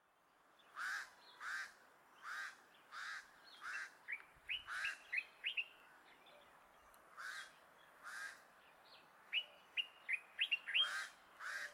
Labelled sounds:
Pied Crow (Corvus albus)
- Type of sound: call
- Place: Cocody, Abidjan, Ivory Coast
- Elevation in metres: 30
- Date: 2015-08-02 10:00
- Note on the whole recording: Alarm call? Possibly nesting nearby